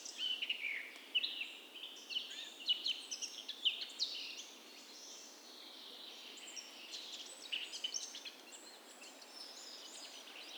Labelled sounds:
Eurasian Blackcap (Sylvia atricapilla)